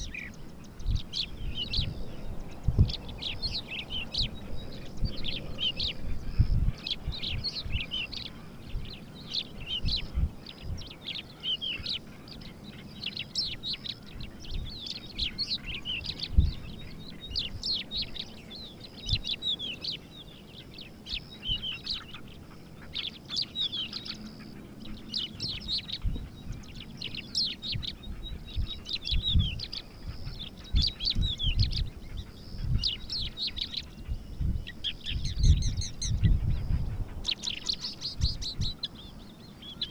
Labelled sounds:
Melodious Lark (Mirafra cheniana)